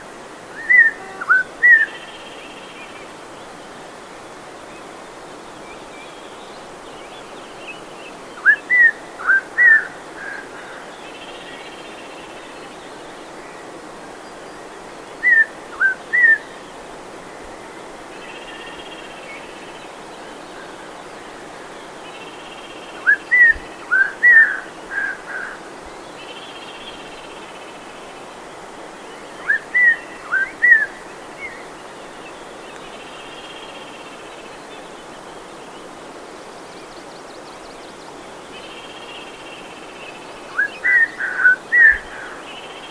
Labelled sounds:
Giant Laughingthrush (Ianthocincla maxima)
- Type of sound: call
- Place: Balang Shan Pass, Sichuan, China
- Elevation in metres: 4500
- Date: 2015-06-06 07:30